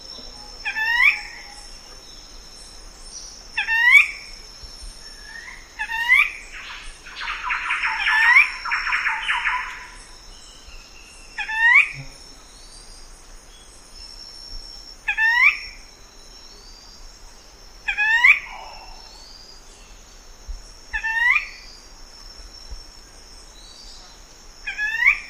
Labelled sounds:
Ruddy Foliage-gleaner (Clibanornis rubiginosus)
- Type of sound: call, song
- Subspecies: brunnescens
- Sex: female, male
- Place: Rio Bigal Biological Reserve, Orellana, Ecuador
- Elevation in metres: 950
- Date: 2017-11-08 10:00